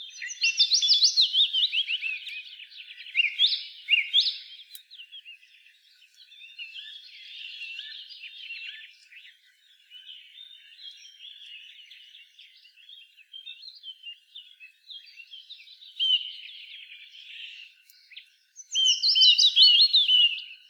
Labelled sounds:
Willow Warbler (Phylloscopus trochilus)
- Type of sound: song